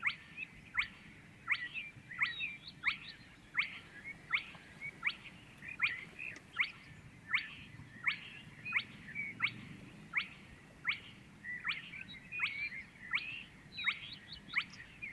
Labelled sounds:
Spotted Crake (Porzana porzana)
- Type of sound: song